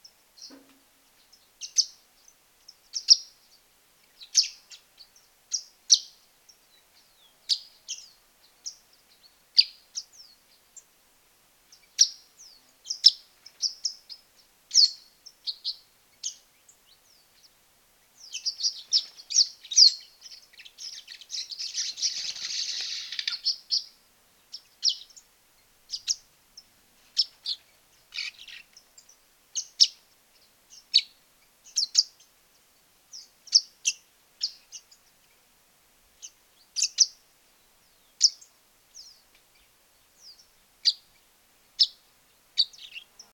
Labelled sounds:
Blue-and-white Swallow (Pygochelidon cyanoleuca)
- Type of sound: song